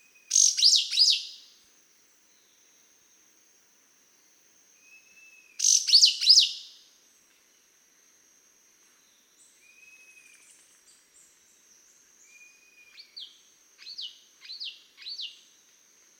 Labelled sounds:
Yellow-green Grosbeak (Caryothraustes canadensis)